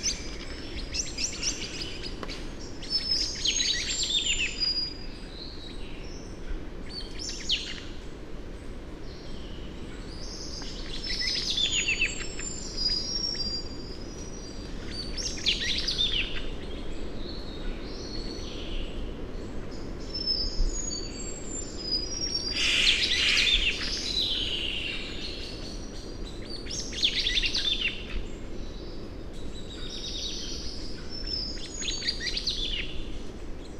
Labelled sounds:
Bridled Honeyeater (Bolemoreus frenatus)
- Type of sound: song